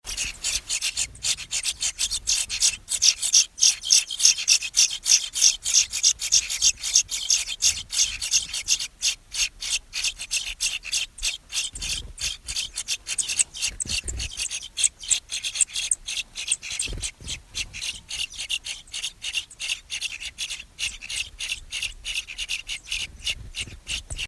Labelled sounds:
Patagonian Yellow Finch (Sicalis lebruni)
- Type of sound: begging call
- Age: juvenile
- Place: Laguna LA4, Meseta Buenos Aires, Santa Cruz, Argentina
- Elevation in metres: 1400
- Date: 2017-01-28 20:30
- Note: 4 nestlings begging from nest tucked into a crack in a large boulder. Amplified and high pass filter with Audacity